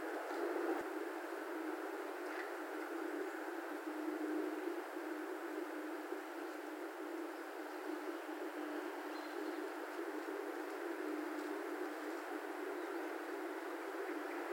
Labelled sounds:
Common Blackbird (Turdus merula)
- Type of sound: call